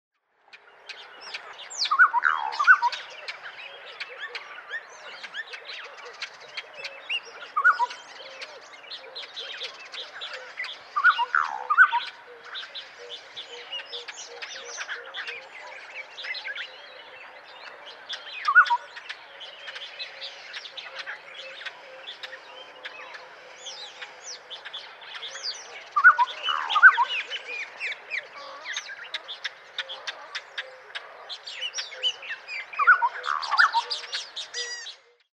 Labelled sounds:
Slate-colored Boubou (Laniarius funebris)
- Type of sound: song
- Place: Road from Goba to Sof Omar, Ethiopia
- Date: 2015-12-11 8:00